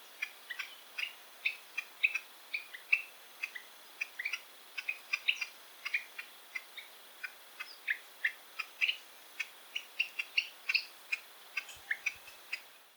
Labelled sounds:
Radde's Warbler (Phylloscopus schwarzi)
- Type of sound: call